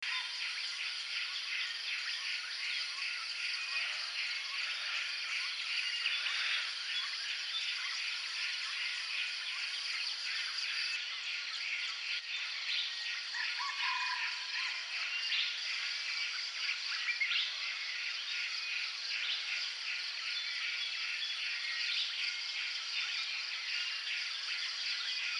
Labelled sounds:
Pin-striped Tit-Babbler (Mixornis gularis)
- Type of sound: dawn song, song
- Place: Bumbun Cegar Anjing, Jerantut District (near Kuala Tahan), Pahang, Malaysia
- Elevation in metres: 80
- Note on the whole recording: singing together in the frenetic jungle morning chorus several Tit-Babbler create an undercoating common beat for two and a half minute